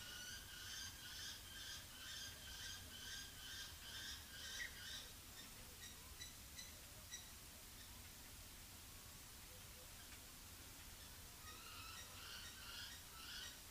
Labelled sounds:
Common Kestrel (Falco tinnunculus)